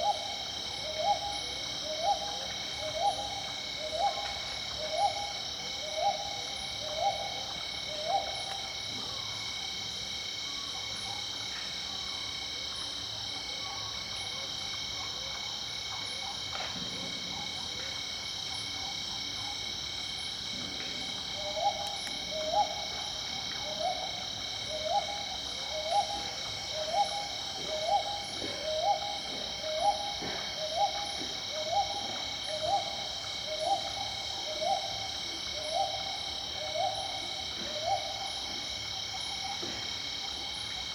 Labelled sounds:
Brown Hawk-Owl (Ninox scutulata)
- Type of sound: song